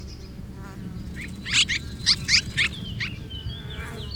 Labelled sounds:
Red-rumped Swallow (Cecropis daurica)
- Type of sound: call
- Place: Cala Moresca, Monte Argentario, Grosseto, Italy
- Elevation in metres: 200
- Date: 2010-07-20 06:00
- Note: two birds are on the ground collecting mud for nest